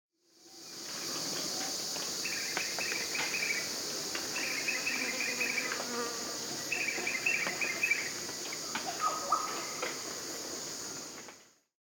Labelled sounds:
Northern Golden Bulbul (Hypsipetes longirostris)
- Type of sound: song
- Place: Weda, Central Halmahera, North Maluku, Indonesia
- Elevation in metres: 80
- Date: 2019-09-01 08:00